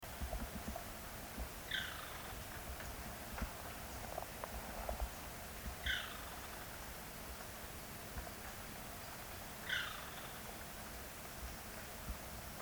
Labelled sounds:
Masked Trogon (Trogon personatus)
- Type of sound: call
- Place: Nariño; La Planada, Colombia
- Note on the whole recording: Previously published on AVoCet as AV9246. Certainty: 100%. ID determined by: seen. GPS: BirdLife IBA Factsheet. Recorded Jan. 1989